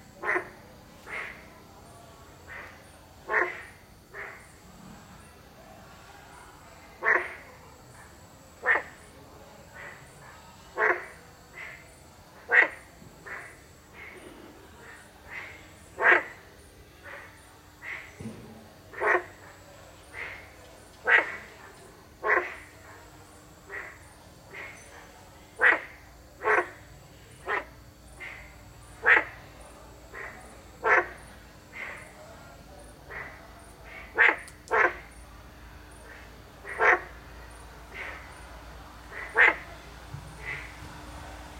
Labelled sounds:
Black-sided Woodfrog (Hylarana nigrovittata)
- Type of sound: territorial call